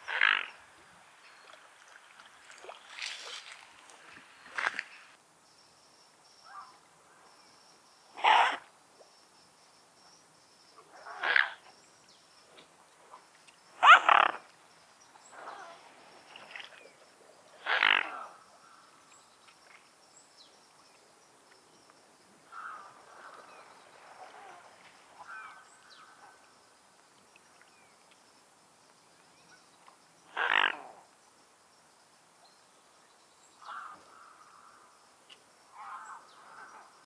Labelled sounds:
Mute Swan (Cygnus olor)
- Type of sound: call